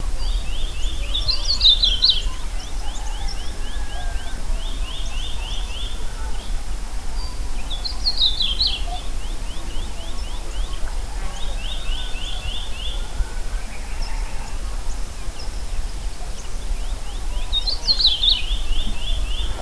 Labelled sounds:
Salvadori's Eremomela (Eremomela salvadorii)
- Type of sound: song
- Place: River Valley - Morro de Moco (ANGOLA BIRDING ROUTE), Angola
- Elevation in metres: 1700
- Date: 2021-08-29 08:20